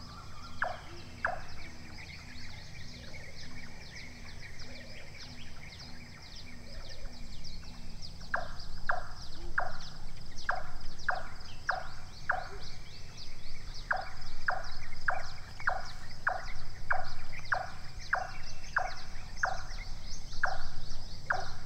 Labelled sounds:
Large-tailed Nightjar (Caprimulgus macrurus)
- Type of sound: song